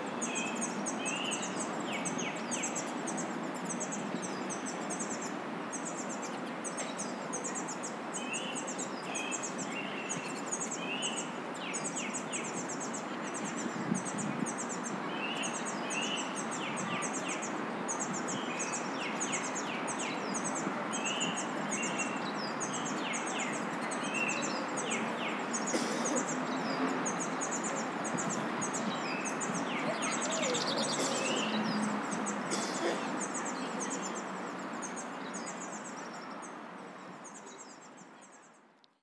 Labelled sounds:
Black-chinned Siskin (Spinus barbatus)
- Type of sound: begging call